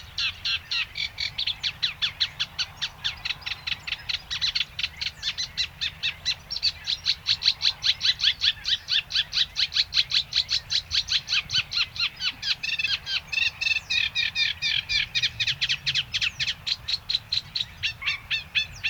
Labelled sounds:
Eurasian Reed Warbler (Acrocephalus scirpaceus)
- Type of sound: song